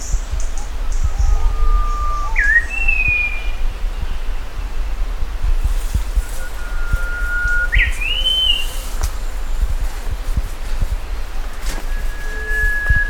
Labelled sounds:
Bougainville Bush Warbler (Horornis haddeni)
- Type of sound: song
- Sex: male
- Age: adult
- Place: Mt. Balbi, Autonomous Region of Bougainville, Papua New Guinea
- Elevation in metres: 1666
- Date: 2022-11-07 08:18